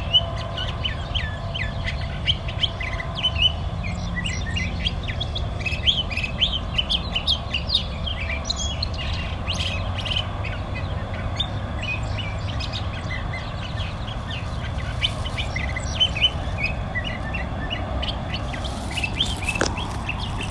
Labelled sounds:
Curve-billed Thrasher (Toxostoma curvirostre)
- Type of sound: song